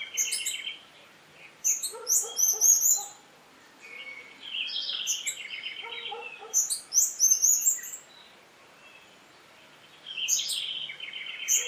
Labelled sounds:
Crowned Slaty Flycatcher (Griseotyrannus aurantioatrocristatus)
- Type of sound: song